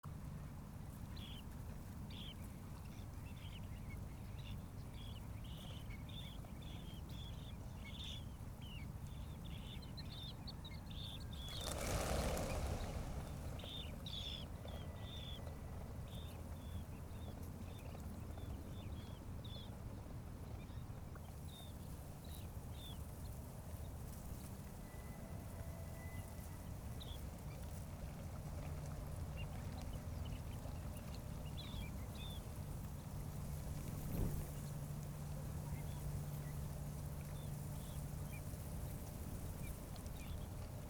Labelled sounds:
Dunlin (Calidris alpina)
- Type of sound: flight call
- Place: Novocheboksarsk, gorod Novocheboksarsk, Chuvashia, Russian Federation
- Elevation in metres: 60
- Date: 2013-09-22 10:30